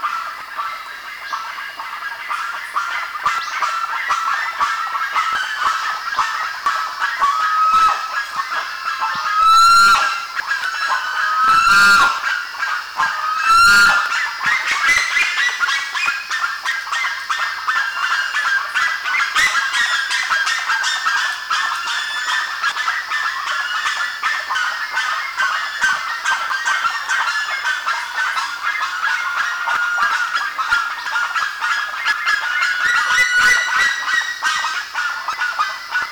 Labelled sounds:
Cauca Guan (Penelope perspicax)